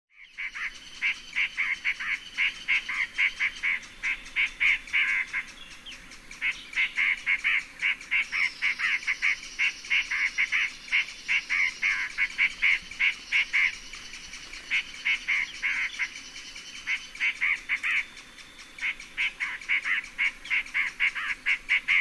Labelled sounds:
Olive-breasted Greenbul (Arizelocichla kikuyuensis)